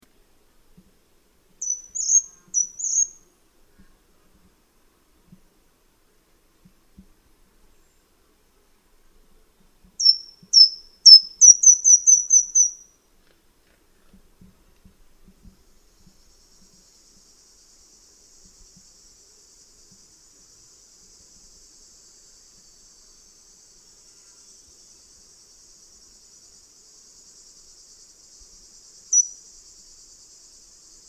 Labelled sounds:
Short-toed Treecreeper (Certhia brachydactyla)
- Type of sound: call, song
- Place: Bocchigliero, Province of Cosenza, Calabria, Italy
- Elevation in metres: 950
- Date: 2013-07-04 09:20
- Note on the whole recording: Vocalizations issued by a forest of oaks